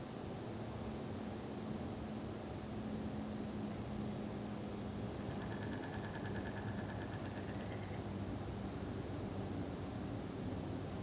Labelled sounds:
White Stork (Ciconia ciconia)
- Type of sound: flight call, nocturnal flight call
- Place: Wijk bij Duurstede, Utrecht, Netherlands
- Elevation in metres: 4
- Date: 2020-05-08 03:58
- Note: Nocturnal recording from backyard. Olympus LS12 with 2 Primo EM172 mics. ID: see e.g. XC587330. This is likely a local bird since a nest is located within approx. 500 m. Apologies for the apalling beeps coming from some neigbour's garden and distorting the recording